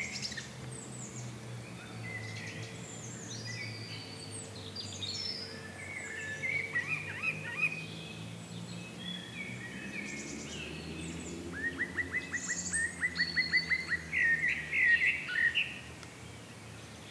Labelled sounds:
Common Blackbird (Turdus merula)